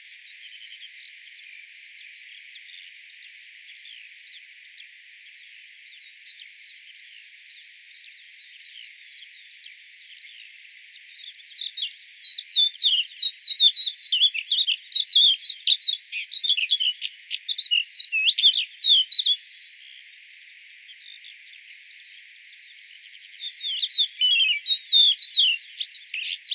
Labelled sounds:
Crested Lark (Galerida cristata)
- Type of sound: song